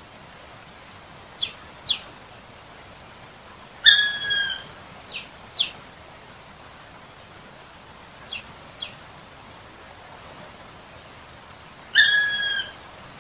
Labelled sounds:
Black Woodpecker (Dryocopus martius)